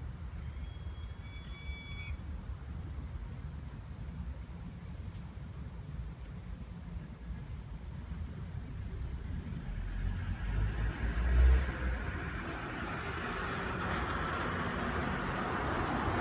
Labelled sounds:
Peregrine Falcon (Falco peregrinus)